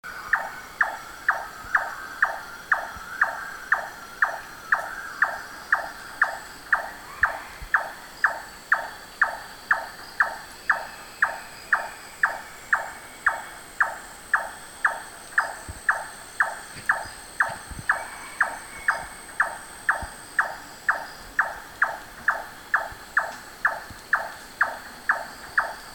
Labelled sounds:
Large-tailed Nightjar (Caprimulgus macrurus)
- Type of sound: song
- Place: Baan Maka Chalet, near Kaeng Krachan NP, Phetchaburi, Thailand
- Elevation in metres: 140
- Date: 2014-03-13 06:00